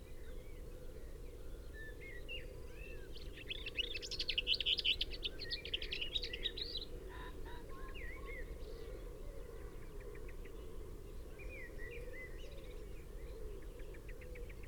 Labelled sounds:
Lesser Whitethroat (Curruca curruca)
- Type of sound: song